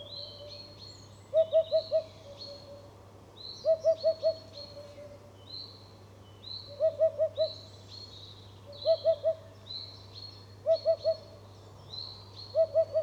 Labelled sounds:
Eurasian Hoopoe (Upupa epops)
- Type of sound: song